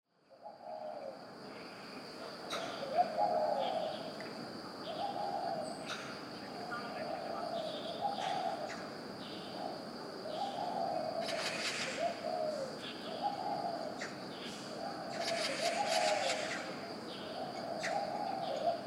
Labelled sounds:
Oriental Magpie (Pica serica)
- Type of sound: call
- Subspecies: serica
- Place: Tianlin Community, Shanghai, China
- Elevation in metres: 0
- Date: 2022-09-30 07:09